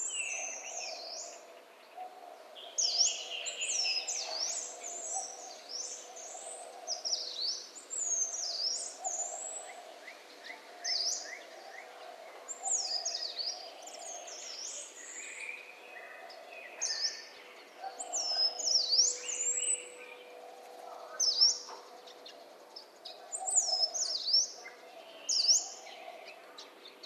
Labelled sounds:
Yellow-browed Warbler (Phylloscopus inornatus)